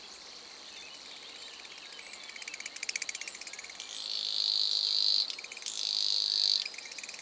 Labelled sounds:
Savi's Warbler (Locustella luscinioides)
- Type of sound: call, flight call, nocturnal flight call
- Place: Gif-sur-Yvette, Essonne, Île-de-France, France
- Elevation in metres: 70
- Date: 2020-05-28 04:00